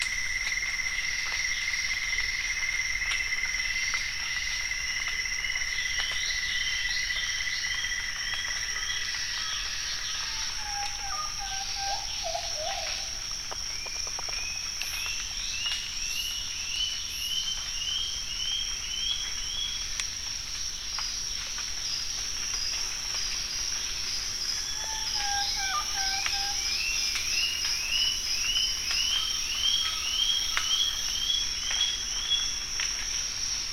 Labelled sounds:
Common Scale-backed Antbird (Willisornis poecilinotus)
- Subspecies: lepidonota